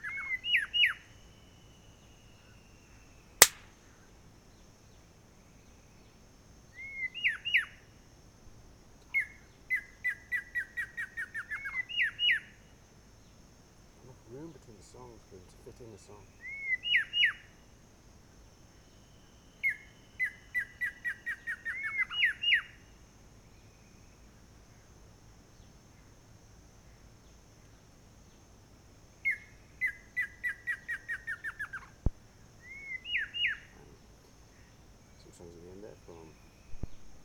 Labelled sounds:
White-lined Antbird (Myrmoborus lophotes)
- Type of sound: ? song